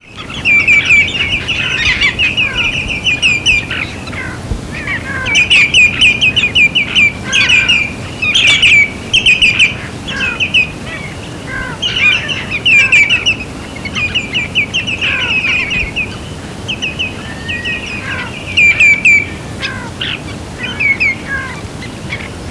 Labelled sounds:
Common Greenshank (Tringa nebularia)
- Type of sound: flight call
- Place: Boardwalk hide, Mai Po Nature Reserve, Hong Kong, China
- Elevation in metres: 0
- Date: 1991-04-08
- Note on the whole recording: If I'm correct, Tringa guttifer at 0:36, 0:41 & 0:43 s